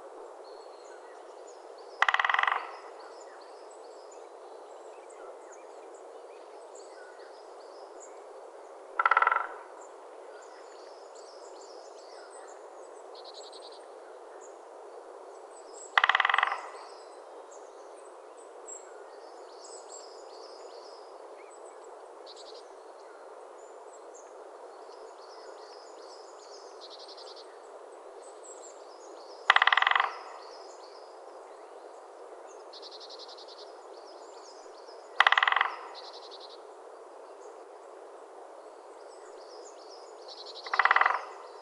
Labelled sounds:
Great Spotted Woodpecker (Dendrocopos major)
- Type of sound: drumming